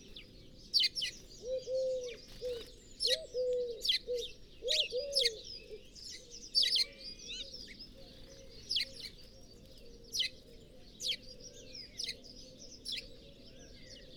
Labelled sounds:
House Sparrow (Passer domesticus)
- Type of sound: call